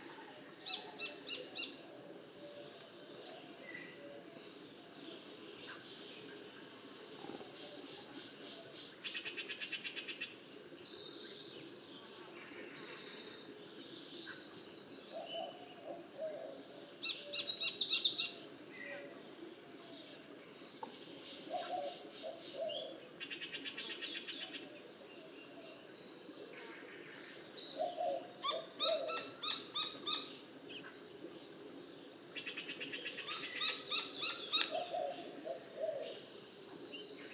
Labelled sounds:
Gila Woodpecker (Melanerpes uropygialis)